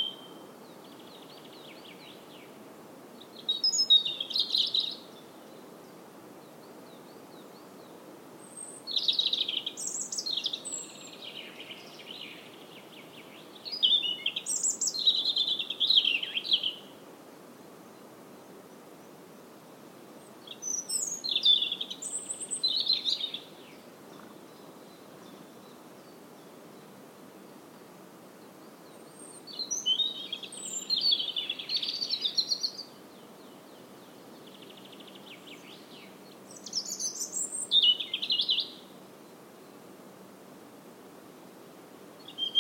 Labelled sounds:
European Robin (Erithacus rubecula)
- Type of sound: song